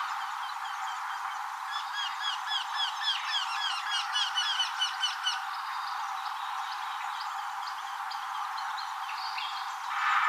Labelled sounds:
Eurasian Wryneck (Jynx torquilla)
- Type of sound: song